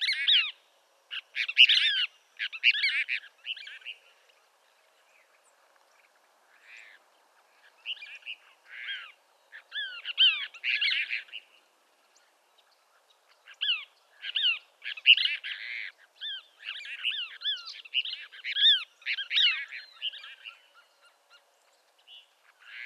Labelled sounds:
Cassin's Kingbird (Tyrannus vociferans)